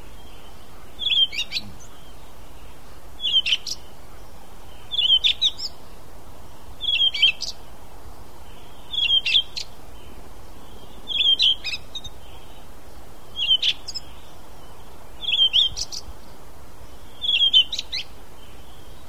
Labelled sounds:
Glossy-black Thrush (Turdus serranus)
- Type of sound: song